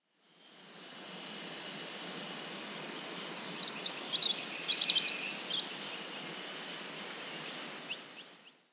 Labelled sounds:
Red-backed Fairywren (Malurus melanocephalus)
- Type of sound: call, song
- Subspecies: melanocephalus
- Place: Evelyn, Tablelands Regional, Queensland, Australia
- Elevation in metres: 1200
- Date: 2017-01-23 16:00